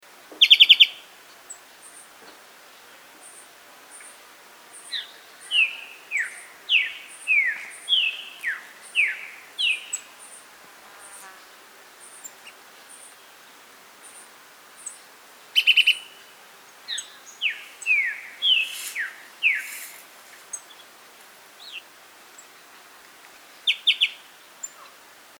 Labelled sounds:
Thick-billed Euphonia (Euphonia laniirostris)
- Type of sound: call
- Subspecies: hypoxantha
- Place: Jorupe NR, Loja, Ecuador
- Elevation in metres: 650
- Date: 2018-03-26